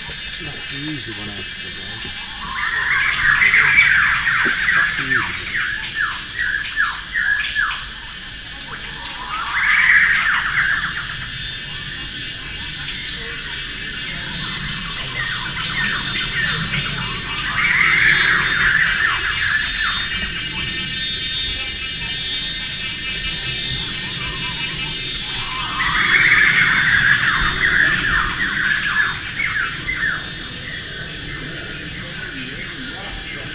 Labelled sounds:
Rufous-cheeked Laughingthrush (Garrulax castanotis)
- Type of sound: song